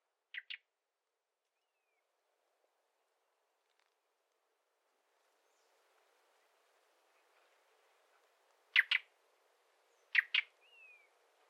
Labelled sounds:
Plain-tailed Wren (Pheugopedius euophrys)